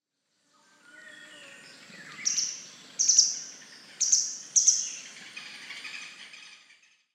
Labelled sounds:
Grey Wagtail (Motacilla cinerea)
- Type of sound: flight call
- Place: Lan Sak, Uthai Thani, Thailand
- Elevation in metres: 200
- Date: 2014-07-26 15:00